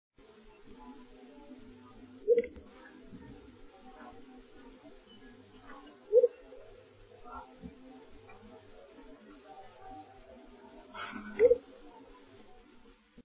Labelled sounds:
Amazonian Motmot (Momotus momota)
- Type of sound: call
- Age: adult
- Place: Refugio Volcanes Samaipata, Florida, Santa Cruz Department, Bolivia
- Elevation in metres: 1000
- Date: 2000-09-17 17:00
- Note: Two-note calls of a bird perched low near a small stream